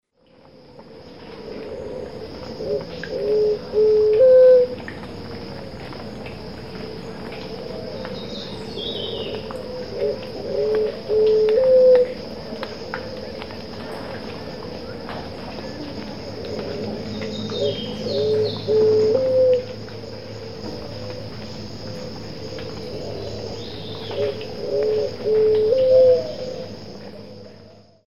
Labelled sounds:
West Peruvian Dove (Zenaida meloda)
- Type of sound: song
- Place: Manabí: S of San Vicente, Ecuador
- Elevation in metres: 0